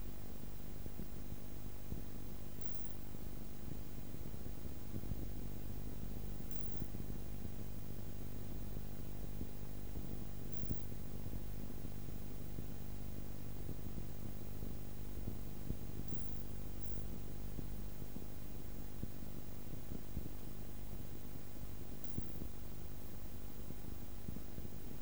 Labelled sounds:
More-modest Plump Bush-cricket (Isophya modestior)